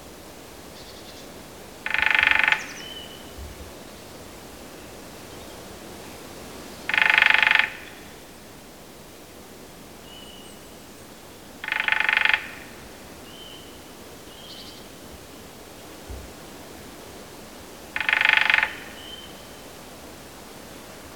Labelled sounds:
Lesser Spotted Woodpecker (Dryobates minor)
- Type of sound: drumming